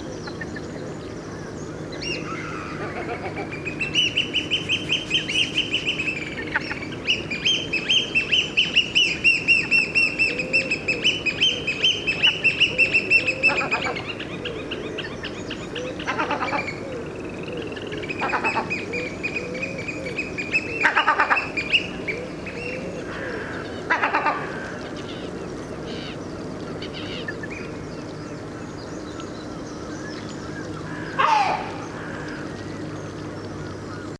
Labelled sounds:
Eurasian Oystercatcher (Haematopus ostralegus)
- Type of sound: call